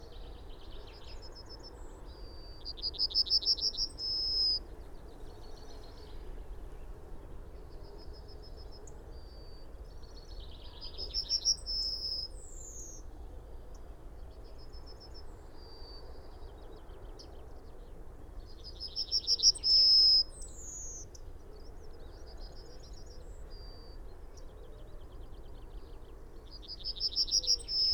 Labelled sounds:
Yellowhammer (Emberiza citrinella)
- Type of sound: song
- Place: Ryedale District (near West Lutton), North Yorkshire, England, United Kingdom
- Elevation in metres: 90
- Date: 2015-03-09 07:27